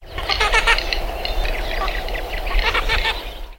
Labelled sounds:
Garganey (Spatula querquedula)
- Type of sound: flight call
- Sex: female
- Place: Siikalahti, Parikkala, South Karelia, Finland
- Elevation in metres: 70
- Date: 2008-05-27 07:00